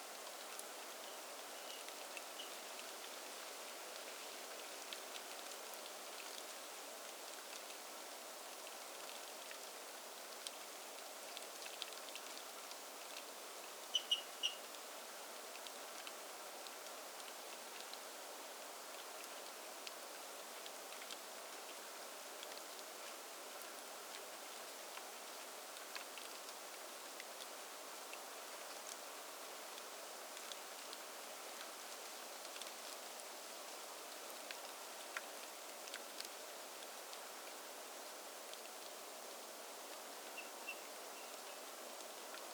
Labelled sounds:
Water Rail (Rallus aquaticus)
- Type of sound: call, flight call, nocturnal flight call
- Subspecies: aquaticus
- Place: Knott End-on-Sea, Fylde, Lancashire, England, United Kingdom
- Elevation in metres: 0
- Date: 2020-04-04 02:50